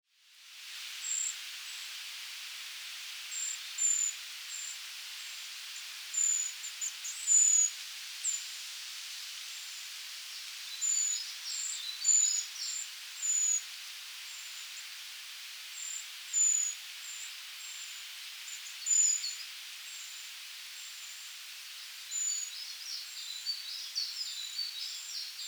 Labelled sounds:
Eurasian Treecreeper (Certhia familiaris)
- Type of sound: call
- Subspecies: daurica
- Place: Ridder, Ivanovskiy Mountains, Kazakhstan
- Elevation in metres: 1300
- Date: 2013-06-29 15:00